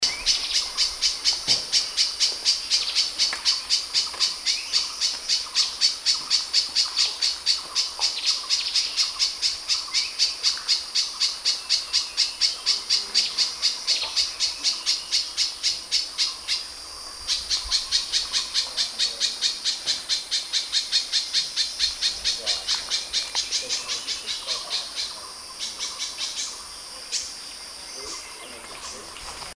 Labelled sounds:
Streaked Spiderhunter (Arachnothera magna)
- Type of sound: call
- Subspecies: pagodarum
- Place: Kaeng Krachan National Park, Panoenthung Campsite, Km 30-32, Phetchaburi, Thailand
- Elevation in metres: 970
- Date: 2012-01-25